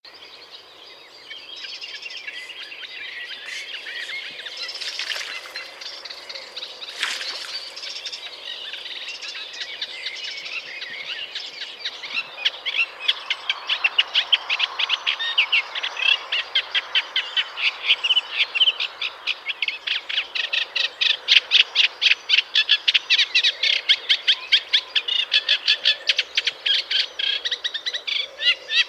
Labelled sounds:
Eurasian Reed Warbler (Acrocephalus scirpaceus)
- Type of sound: song
- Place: Geel, Antwerpen, Vlaanderen, Belgium
- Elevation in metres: 20
- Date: 2020-05-03 20:55